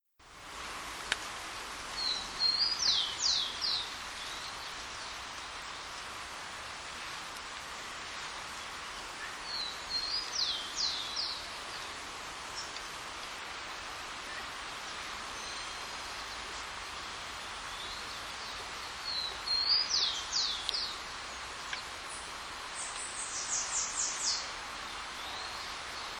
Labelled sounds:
Rufous-collared Sparrow (Zonotrichia capensis)
- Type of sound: song
- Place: Aeroporto Municipal de Ubatuba/SP - Brazil, Brazil
- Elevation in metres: 5
- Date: 2016-11-21 11:32
- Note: Alguns indivíduos cantando nos campos do Aeroporto Municipal, como fazem muito neste período da gravação (primavera aqui no Brasil)